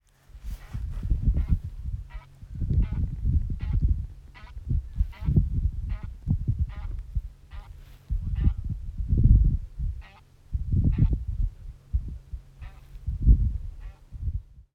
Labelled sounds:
Tundra Bean Goose (Anser serrirostris)
- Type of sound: flight call
- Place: Adak, Aleutians West Census Area, Alaska, United States
- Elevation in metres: -10
- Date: 2023-05-13 11:00
- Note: Bird was flying around us repeatedly